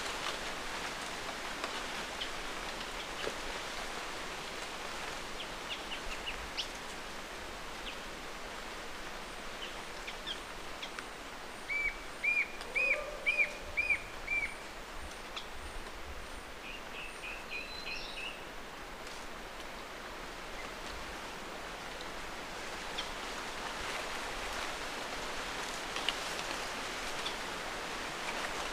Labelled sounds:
Sclater's Antwren (Myrmotherula sclateri)